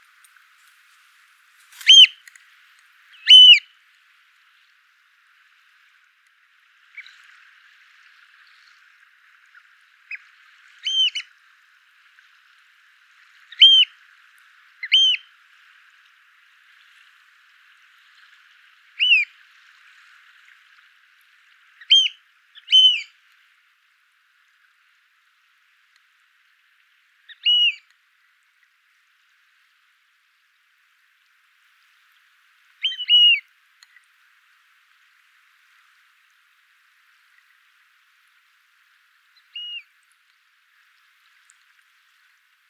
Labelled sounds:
Eurasian Oystercatcher (Haematopus ostralegus)
- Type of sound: alarm call, flight call
- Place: Orbetello, Provincia di Grosseto, Toscana, Italy
- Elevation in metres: 0
- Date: 2019-04-13 17:30